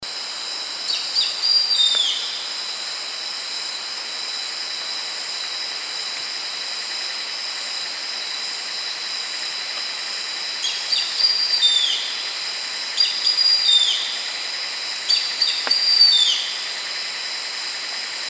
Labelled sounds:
Jerdon's Baza (Aviceda jerdoni)
- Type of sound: call
- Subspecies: borneensis
- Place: Kubah National Park, waterfall trail, Sarawak, Malaysia
- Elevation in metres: 340
- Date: 2014-02-17 11:37
- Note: The bird was calling high in the canopy and not seen well - it could potentially have been Wallace's Hawk-eagle. However, it is identified here as Jerdon's Baza based on comparison with sound recordings because of its similarity to XC92629. Same individual as XC196886, XC196887, XC196888, XC196889